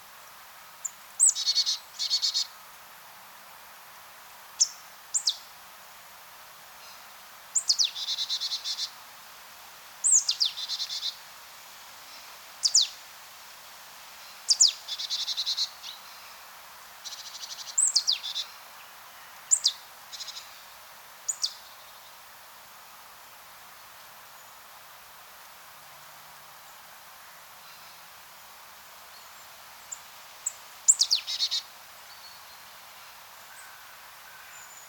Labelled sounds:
Marsh Tit (Poecile palustris)
- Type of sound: call
- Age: adult
- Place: Zagreb, Grad Zagreb, Grad Zagreb, Croatia
- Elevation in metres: 110
- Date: 2023-01-03 11:00
- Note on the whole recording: Bird on a feeder